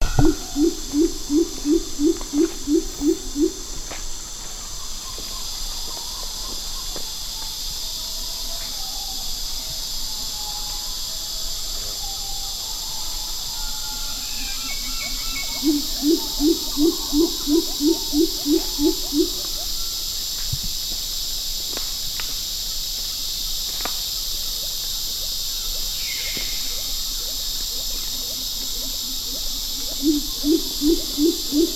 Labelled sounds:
Biak Coucal (Centropus chalybeus)
- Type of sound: song
- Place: Biak, Papua Barat (West Papua), Indonesia
- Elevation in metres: 120
- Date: 2017-10-09 09:00
- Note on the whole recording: Two birds responding them after play-back